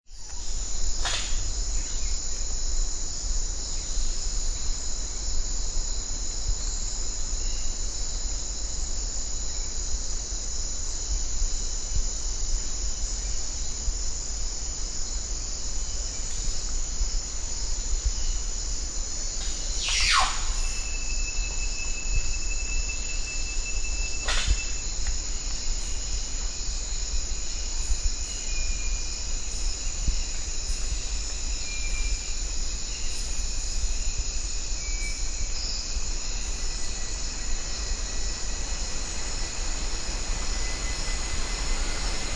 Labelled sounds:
Casqued Oropendola (Cacicus oseryi)
- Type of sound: call?
- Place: Manu Wildlife Centre, Madre de Dios, Peru
- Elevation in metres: 260
- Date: 2010-10-08 13:55
- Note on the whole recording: Single(?) bird foraging in canopy